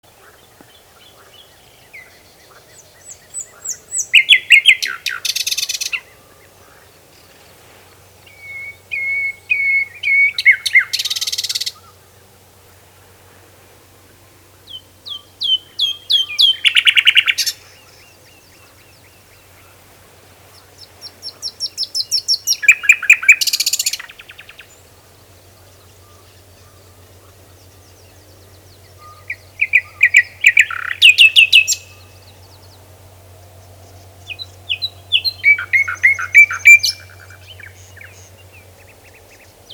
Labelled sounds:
Common Nightingale (Luscinia megarhynchos)
- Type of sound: song
- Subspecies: golzii
- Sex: male
- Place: Shieli District, Kyzylorda Province, Kazakhstan
- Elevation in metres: 140
- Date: 2014-05-02 04:30